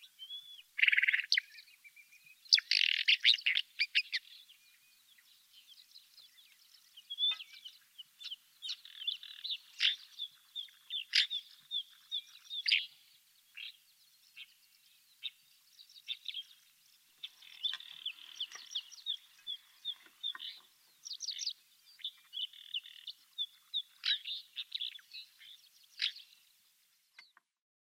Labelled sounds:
Capped Wheatear (Oenanthe pileata)
- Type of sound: song